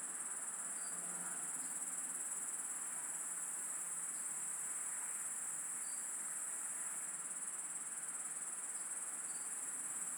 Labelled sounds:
Short-toed Treecreeper (Certhia brachydactyla)
- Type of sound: call